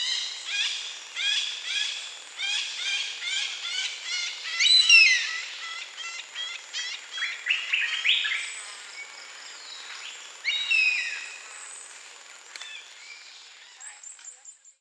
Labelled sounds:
Crested Honey Buzzard (Pernis ptilorhynchus)
- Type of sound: flight call